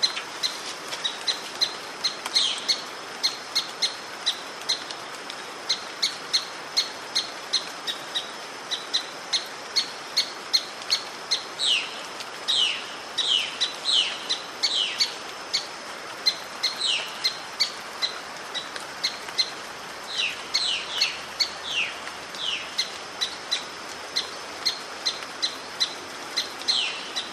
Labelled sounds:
Violaceous Jay (Cyanocorax violaceus)
- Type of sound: call